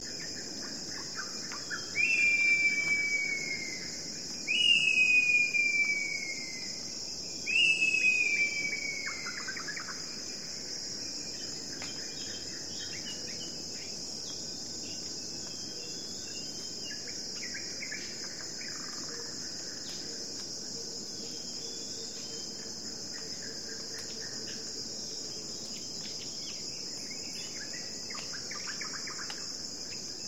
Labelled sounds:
Long-tailed Hawk (Urotriorchis macrourus)
- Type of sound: song
- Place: Parc National du Banco, Ivory Coast
- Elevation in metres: 30
- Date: 2019-12-17 08:00
- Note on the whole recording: Bird singing continuesly from mid-storey perch